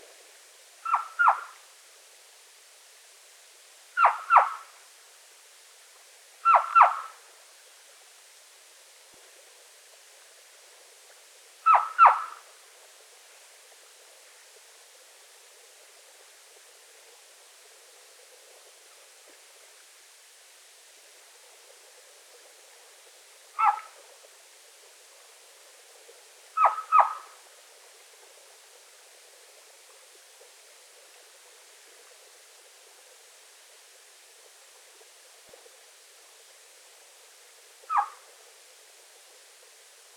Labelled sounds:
Boreal Owl (Aegolius funereus)
- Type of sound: call
- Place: Sunrise Mt. Rainier National Park, Pierce County, Washington, United States
- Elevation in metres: 1900
- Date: 2017-10-28 20:00
- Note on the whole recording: 90% sure on this one. I saw a Boreal in this immediate location after this call was made but didn't actually see the bird calling. Both Northern Saw-Whets and Boreals inhabit this location so there's an outside chance this could be a Northern Saw-Whet calling. Habitat is open meadow dotted with stands of Engelmann Spruce